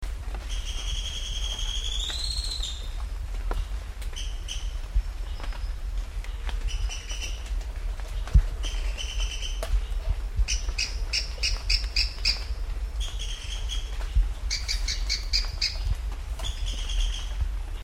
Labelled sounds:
Scale-crested Pygmy Tyrant (Lophotriccus pileatus)
- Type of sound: call, song
- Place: Ecuador Loma Alta, Guayas, Ecuador
- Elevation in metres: 250
- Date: 2006-08-10 9:00